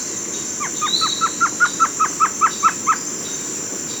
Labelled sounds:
Blue-crowned Trogon (Trogon curucui)
- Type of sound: song
- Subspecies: peruvianus
- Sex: male
- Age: adult
- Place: Parque Nacional da Amazonia, Itaituba, State of Pará, Brazil
- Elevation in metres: 100
- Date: 2023-06-18 16:00